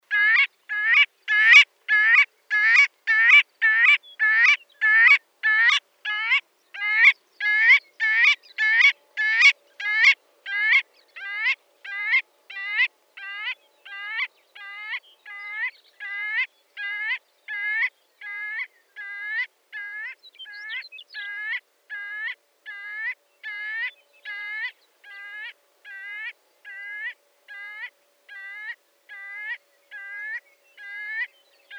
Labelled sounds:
Marbled Godwit (Limosa fedoa)
- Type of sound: call, display flight
- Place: Bowdoin National Wildlife Refuge, Phillips Co., Montana, United States
- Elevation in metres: 600
- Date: 2014-06-06 07:54